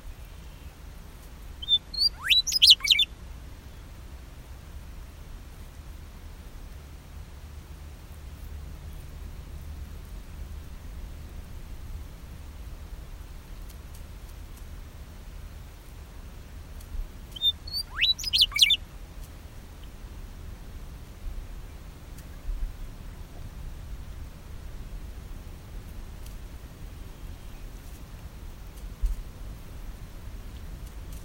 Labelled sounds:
Western Meadowlark (Sturnella neglecta)
- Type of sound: song